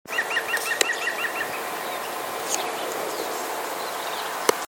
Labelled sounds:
European Green Woodpecker (Picus viridis)
- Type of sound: call
- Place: Spree-Neiße (near Tschernitz), Brandenburg, Germany
- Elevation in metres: 130
- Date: 2014-02-25 15:30